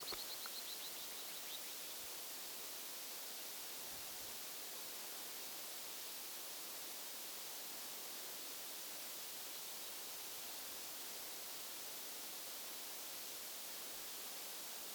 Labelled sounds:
White-throated Swift (Aeronautes saxatalis)
- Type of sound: call
- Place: Bear Canyon, Pryor Mountains, Carbon County, Montana, United States
- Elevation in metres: 1600
- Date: 2017-05-19 18:41